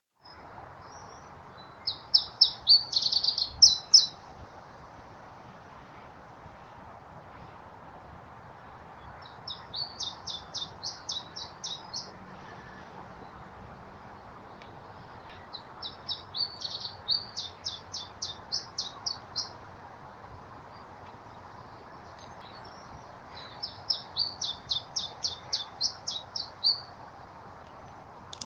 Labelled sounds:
Iberian Chiffchaff (Phylloscopus ibericus)
- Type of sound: song
- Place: Donostialdea (near San Sebastián), Guipúzcoa, País Vasco, Spain
- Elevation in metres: 60
- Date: 2018-07-05 08:00